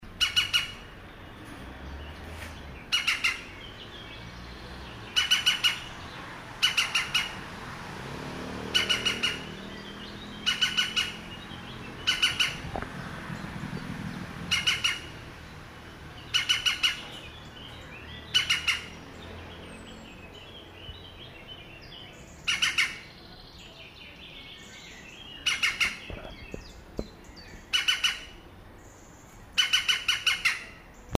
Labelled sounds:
European Green Woodpecker (Picus viridis)
- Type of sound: alarm call
- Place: D, NW, LEV, Opladen. Imbacher Weg, Garten und Gartenbrachen, Germany
- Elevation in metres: 80
- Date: 2018-06-12 18:42